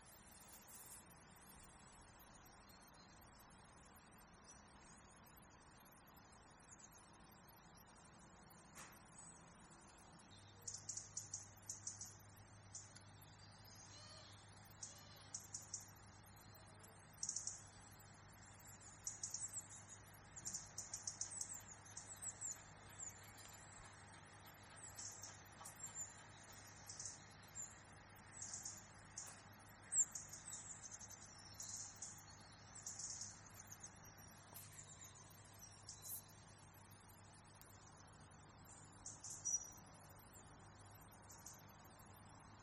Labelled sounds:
Dunnock (Prunella modularis)
- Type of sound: call